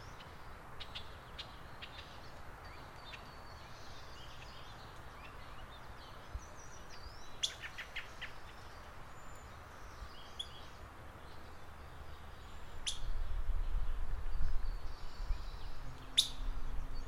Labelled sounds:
Black-headed Grosbeak (Pheucticus melanocephalus)
- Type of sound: adult male Recorded on a Marantz PMD661 recorder using a Sennheiser ME66 microphone. playback-used:no